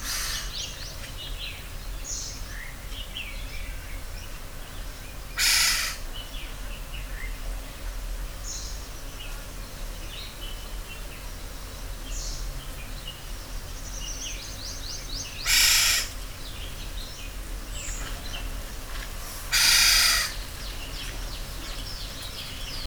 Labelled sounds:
Indian Golden Oriole (Oriolus kundoo)